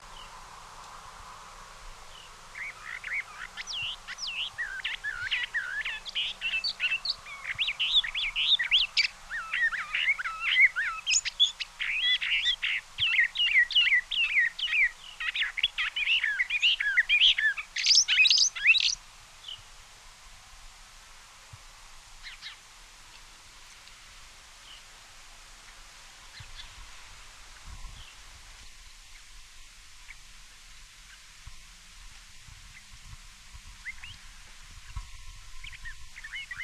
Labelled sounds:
Bendire's Thrasher (Toxostoma bendirei)
- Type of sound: song
- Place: Sulphur springs valley, AZ, United States
- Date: 2007-02-18 12:05
- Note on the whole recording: ID certainty 100%. (Archiv. tape 500 side A track 363 seq. A)